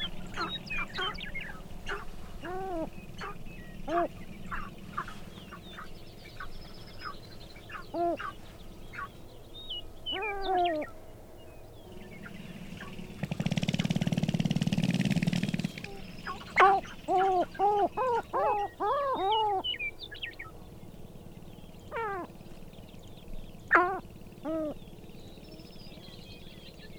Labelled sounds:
Sharp-tailed Grouse (Tympanuchus phasianellus)